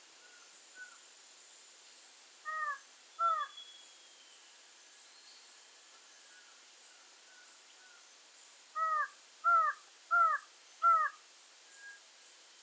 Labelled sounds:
White-shouldered Antshrike (Thamnophilus aethiops)